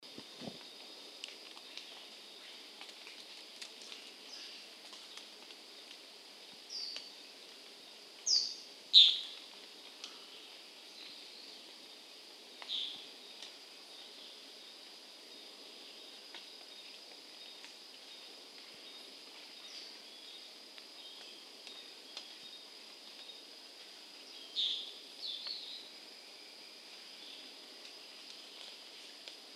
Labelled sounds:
Red-headed Manakin (Ceratopipra rubrocapilla)
- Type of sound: call
- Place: União Biological Reserve, Casimiro de Abreu / Rio das Ostras, Rio de Janeiro, Brazil
- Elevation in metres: 50
- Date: 2014-07-04 07:30